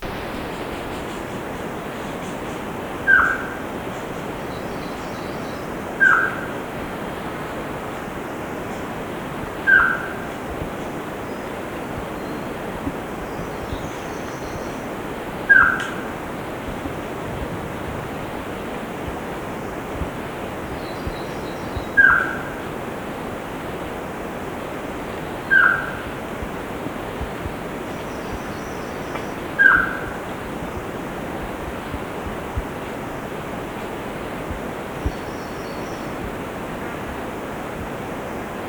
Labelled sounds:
Blue-rumped Pitta (Hydrornis soror)
- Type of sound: song
- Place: Bach Ma National Park, Vietnam
- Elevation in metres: 1000
- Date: 2000-04-28